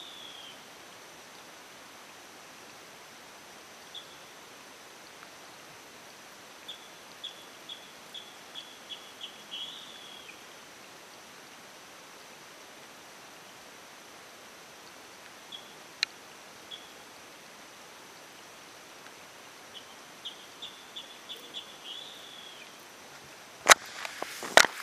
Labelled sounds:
Water Rail (Rallus aquaticus)
- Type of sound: song